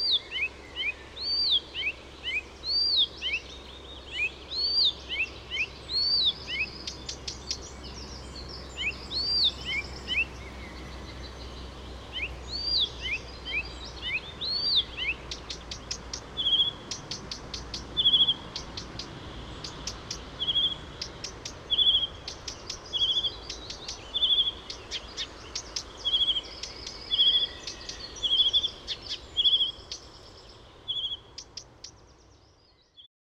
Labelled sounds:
Blyth's Reed Warbler (Acrocephalus dumetorum)
- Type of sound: song